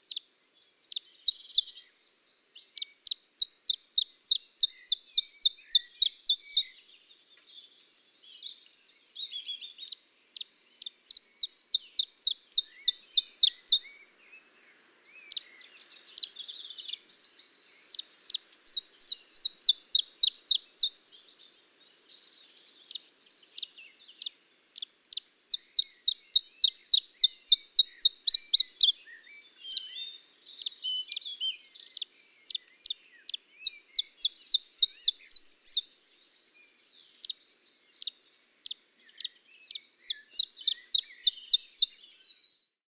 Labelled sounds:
Iberian Chiffchaff (Phylloscopus ibericus)
- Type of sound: song